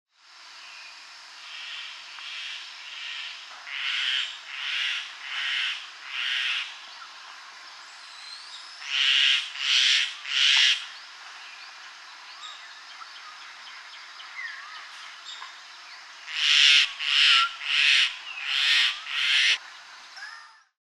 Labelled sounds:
Indian Roller (Coracias benghalensis)
- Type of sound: call
- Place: Nameri Eco Camp, Assam, India
- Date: 2018-03-29 05:30
- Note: ID certainty 70%. Bird not seen